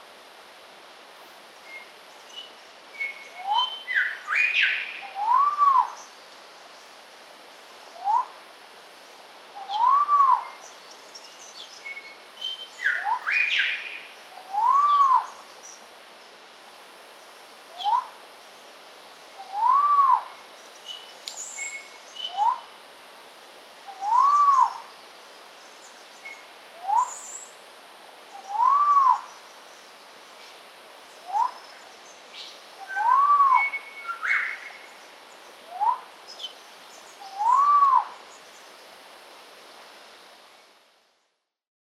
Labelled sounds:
Crested Cuckoo-Dove (Reinwardtoena crassirostris)
- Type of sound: song